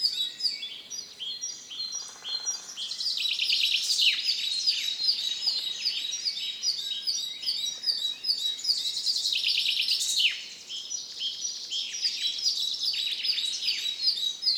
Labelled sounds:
Great Tit (Parus major)
- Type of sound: song